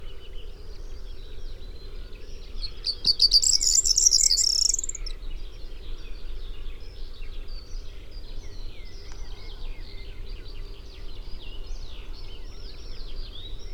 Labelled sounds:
Corn Bunting (Emberiza calandra)
- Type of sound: song
- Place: Ryedale District (near Helperthorpe), North Yorkshire, England, United Kingdom
- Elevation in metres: 80
- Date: 2009-05-23 05:56